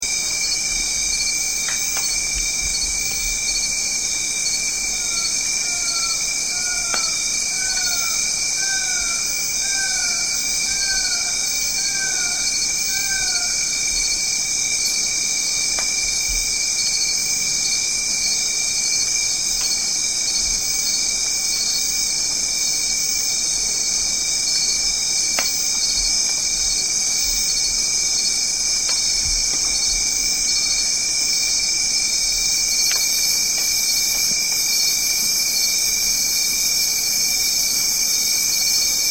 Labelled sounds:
Slaty-backed Forest Falcon (Micrastur mirandollei)
- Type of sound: song
- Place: Antofagasta, Riberalta, Beni, Bolivia
- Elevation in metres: 135
- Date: 1995-06-12 18:30